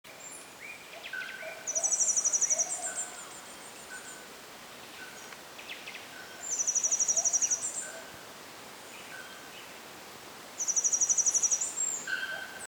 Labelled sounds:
Temminck's Seedeater (Sporophila falcirostris)
- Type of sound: song
- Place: Blumenau, Santa Catarina, Brazil
- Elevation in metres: 480
- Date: 2012-09-02 10:00